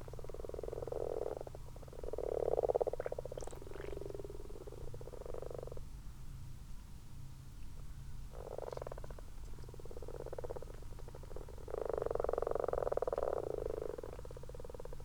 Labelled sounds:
Common Frog (Rana temporaria)
- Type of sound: advertisement call